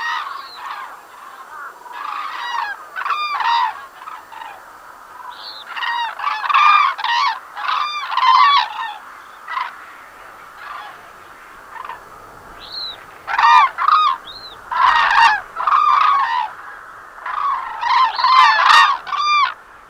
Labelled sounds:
Black-necked Crane (Grus nigricollis)
- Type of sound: flight call